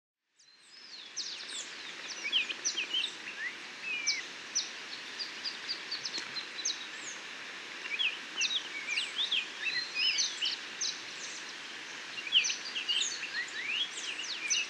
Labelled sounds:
Black-backed Grosbeak (Pheucticus aureoventris)
- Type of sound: song